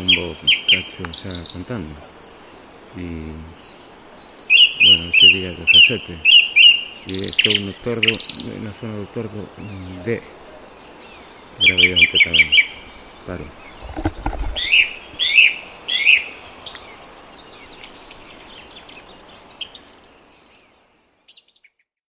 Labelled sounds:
Song Thrush (Turdus philomelos)
- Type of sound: song